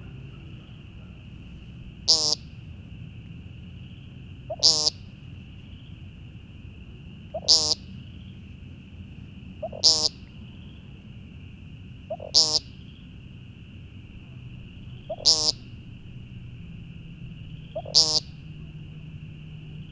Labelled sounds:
American Woodcock (Scolopax minor)